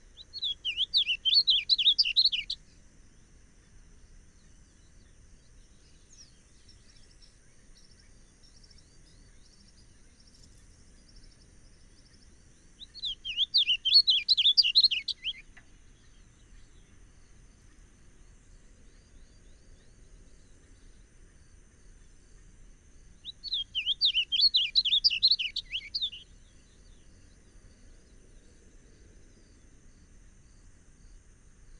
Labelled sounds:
Grey-crowned Yellowthroat (Geothlypis poliocephala)
- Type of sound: song
- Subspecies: palpebralis
- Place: Minatitlán, Veracruz, Mexico
- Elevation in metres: 10
- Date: 2019-06-06 07:30
- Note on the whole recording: wiltronics mono amplified TAscam DR05